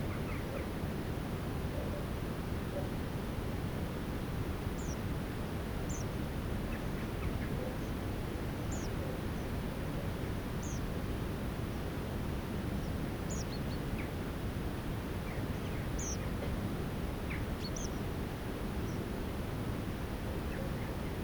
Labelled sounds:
Tree Pipit (Anthus trivialis)
- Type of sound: flight call
- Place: Marki, Wołomin County, Masovian Voivodeship, Poland
- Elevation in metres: 80
- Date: 2020-09-13 06:00